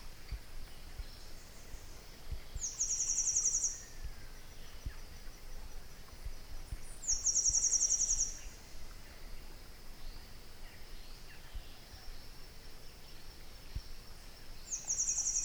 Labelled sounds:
Temminck's Seedeater (Sporophila falcirostris)
- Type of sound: song